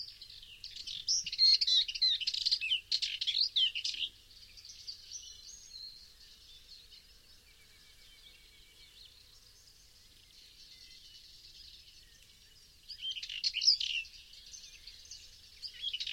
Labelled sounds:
Sardinian Warbler (Curruca melanocephala)
- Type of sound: song
- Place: Trévillach, Pyrénées-Orientales, Occitanie, France
- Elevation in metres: 600
- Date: 2017-05-26 10:00